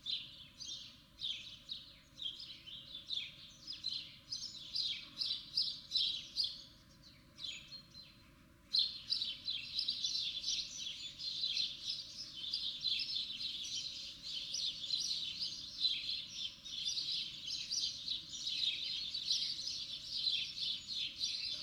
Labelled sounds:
House Sparrow (Passer domesticus)